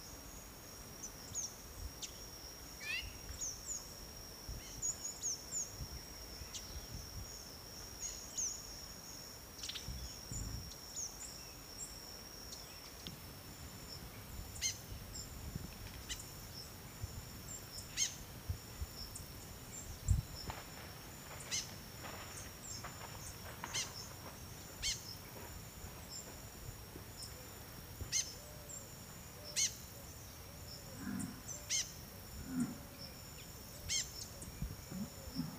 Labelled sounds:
Guira Tanager (Hemithraupis guira)
- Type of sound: call